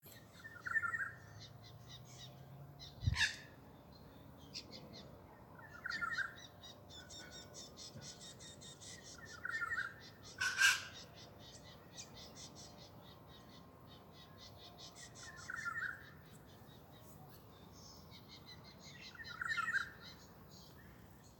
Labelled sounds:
Black-faced Cuckooshrike (Coracina novaehollandiae)
- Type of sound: call
- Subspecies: melanops
- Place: Earlwood, Canterbury City Council, New South Wales, Australia
- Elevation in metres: 10
- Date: 2019-11-09 15:16